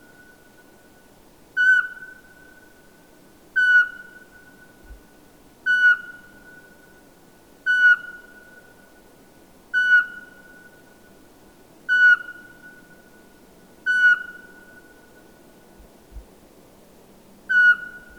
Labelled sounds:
Eurasian Pygmy Owl (Glaucidium passerinum)